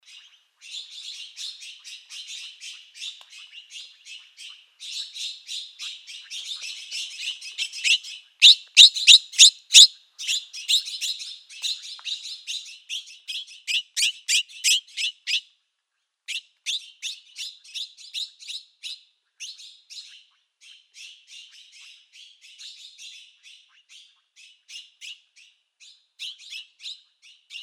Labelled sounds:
Mexican Jay (Aphelocoma wollweberi)
- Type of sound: call
- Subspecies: wollweberi
- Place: Rancho Santa Barbara, Sonora, Mexico
- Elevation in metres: 1200
- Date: 2018-05-13 07:24
- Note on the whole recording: flock of about six investigating and mobbing us; Vallecito